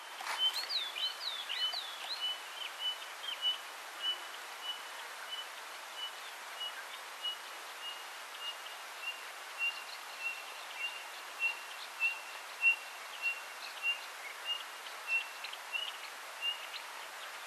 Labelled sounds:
Pririt Batis (Batis pririt)
- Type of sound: call
- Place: Kgalagadi South, Kgalagadi District, Botswana
- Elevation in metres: 1100
- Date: 2017-12-19 09:00
- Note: The descending single-note call of the Pririt Batis coming from trees in the Kalahari